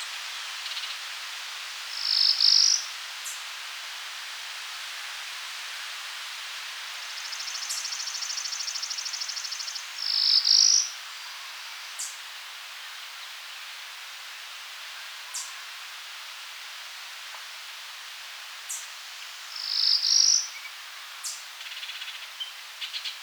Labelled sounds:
Cerulean Warbler (Setophaga cerulea)
- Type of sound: song